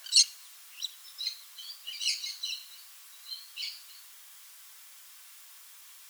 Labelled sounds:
Green-cheeked Parakeet (Pyrrhura molinae)
- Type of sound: call
- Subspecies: molinae
- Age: adult
- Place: Machariapo Valley between Sepia and Sipla, Franz Tamayo, Bolivia
- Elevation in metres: 900
- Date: 2023-10-25 07:06
- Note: flock of 15 taking off